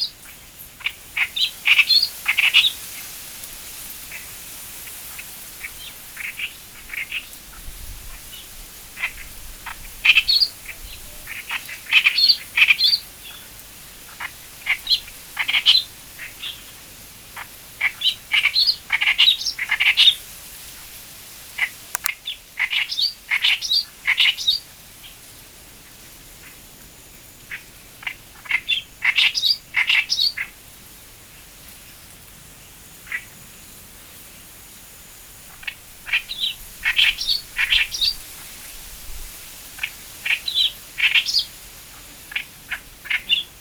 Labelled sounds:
Clamorous Reed Warbler (Acrocephalus stentoreus)
- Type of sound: song